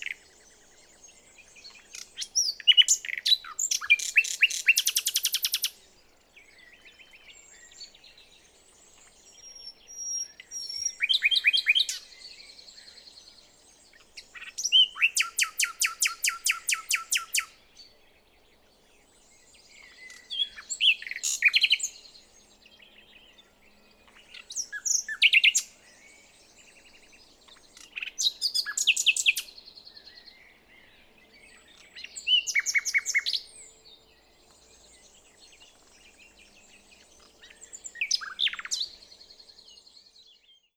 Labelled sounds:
Common Nightingale (Luscinia megarhynchos)
- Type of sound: song